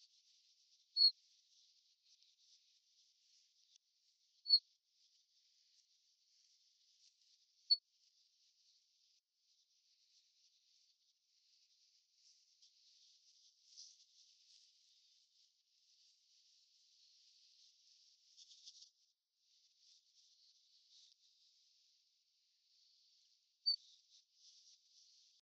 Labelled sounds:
Common Chiffchaff (Phylloscopus collybita)